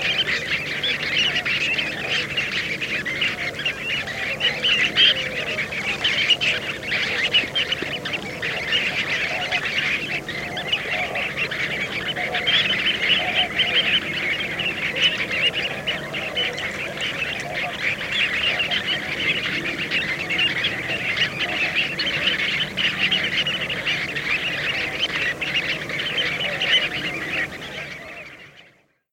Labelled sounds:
Dunlin (Calidris alpina)
- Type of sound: Feeding Flock